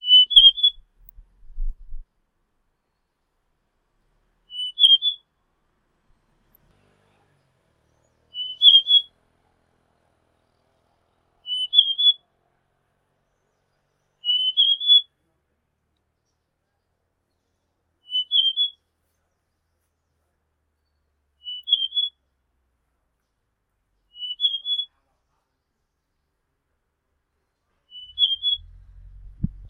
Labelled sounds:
Large Niltava (Niltava grandis)
- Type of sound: song
- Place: Doi Inthanon National Park, KM 37.5, Thailand
- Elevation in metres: 1700
- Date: 2014-01-15 07:30